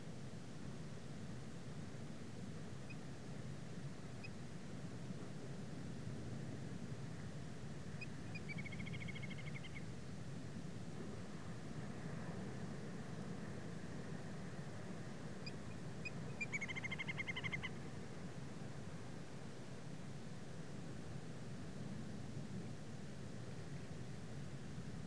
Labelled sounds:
Little Grebe (Tachybaptus ruficollis)
- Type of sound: nocturnal flight call
- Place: Ballyvoge, Cork, County Cork, Ireland
- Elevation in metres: 50
- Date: 2022-05-14 02:00